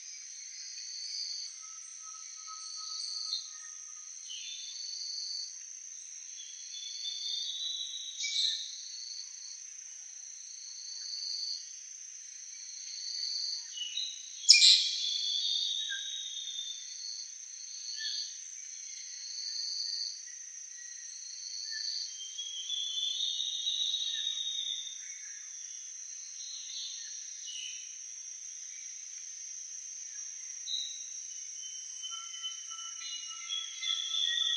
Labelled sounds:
Red-headed Manakin (Ceratopipra rubrocapilla)
- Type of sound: song